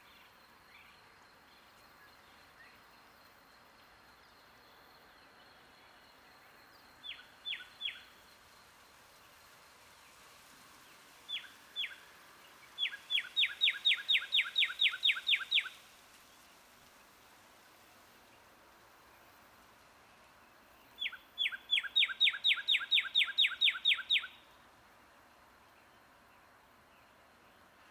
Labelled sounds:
Northern Cardinal (Cardinalis cardinalis)